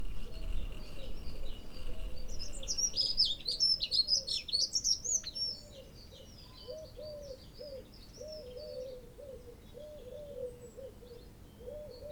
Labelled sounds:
Dunnock (Prunella modularis)
- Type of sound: song
- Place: Ryedale District (near Helperthorpe), North Yorkshire, England, United Kingdom
- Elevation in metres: 80
- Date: 2017-03-20 05:45
- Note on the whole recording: Dunnock song ... not filtered ... Olympus LS 11 integral mics ... background noise